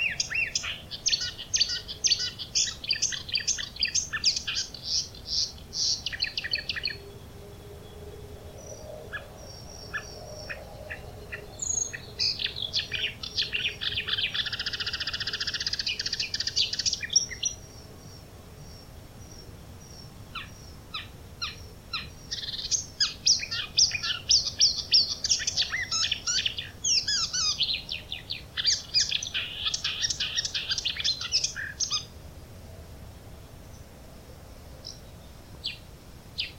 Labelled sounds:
Marsh Warbler (Acrocephalus palustris)
- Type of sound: song